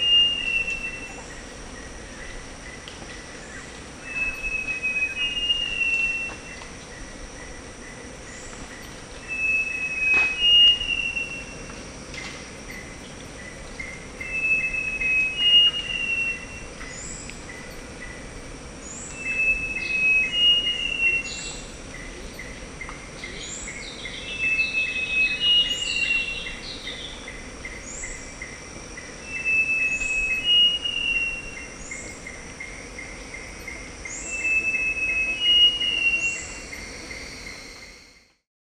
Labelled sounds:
Rusty Mouse-warbler (Origma murina)
- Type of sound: song